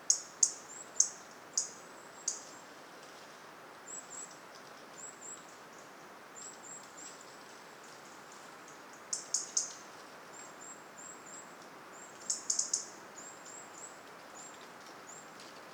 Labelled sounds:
European Robin (Erithacus rubecula)
- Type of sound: call